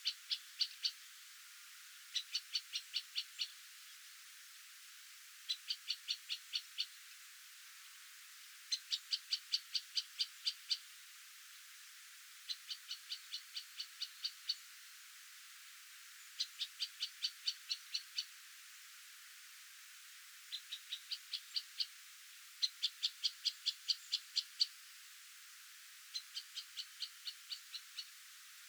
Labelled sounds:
Middle Spotted Woodpecker (Dendrocoptes medius)